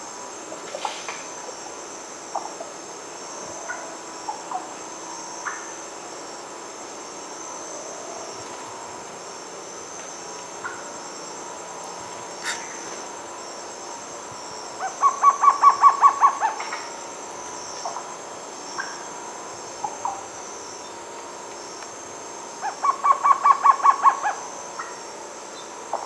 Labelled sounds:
Lattice-tailed Trogon (Trogon clathratus)
- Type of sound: song